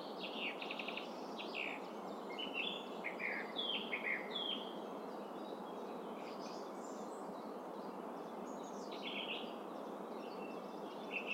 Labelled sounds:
Song Thrush (Turdus philomelos)
- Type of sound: song